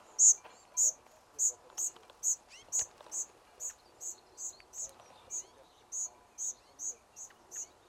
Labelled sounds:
European Serin (Serinus serinus)
- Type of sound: begging call, call
- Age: juvenile
- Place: Îles Chausey, Granville, Manche, Normandie, France
- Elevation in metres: 10
- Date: 2022-05-13 09:00